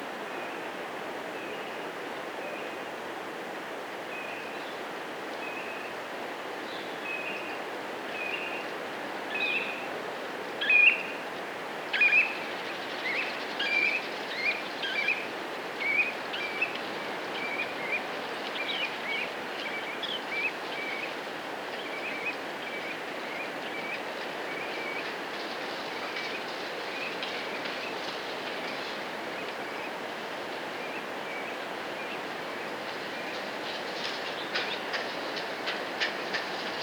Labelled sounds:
Common Ringed Plover (Charadrius hiaticula)
- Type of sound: call, nocturnal flight call
- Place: Île-de-Sein, Finistère, Bretagne, France
- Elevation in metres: 0
- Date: 2021-09-30 01:00